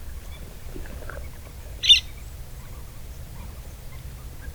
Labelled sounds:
Least Tern (Sternula antillarum)
- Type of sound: call, flight call
- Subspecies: browni
- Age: adult
- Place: Paredones, Ahome, Sinaloa, Mexico
- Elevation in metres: 0
- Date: 2020-04-18 09:00